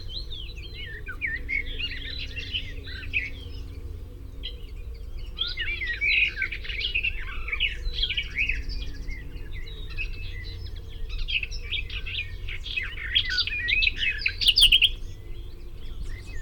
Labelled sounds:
Garden Warbler (Sylvia borin)
- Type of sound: song